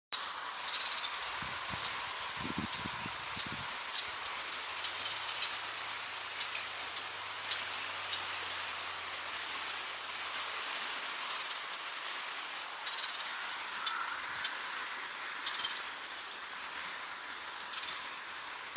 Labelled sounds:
Lesser Whitethroat (Curruca curruca)
- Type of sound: call
- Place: Kornwerderzand, Súdwest Fryslân, Friesland, Netherlands
- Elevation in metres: 0
- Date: 2021-11-14 11:30